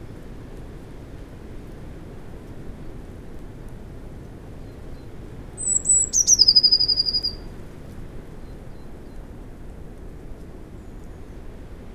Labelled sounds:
Eurasian Blue Tit (Cyanistes caeruleus)
- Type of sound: song